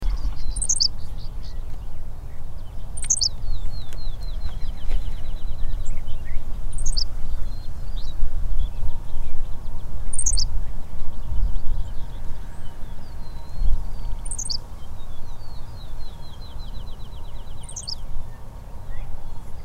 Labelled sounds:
Henslow's Sparrow (Centronyx henslowii)
- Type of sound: song
- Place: Konza Prairie Nature Preserve, Riley County, Kansas, United States
- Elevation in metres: 320
- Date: 2017-05-12 08:15
- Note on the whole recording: Natural song from bird in tallgrass prairie. Same bird as in XC370727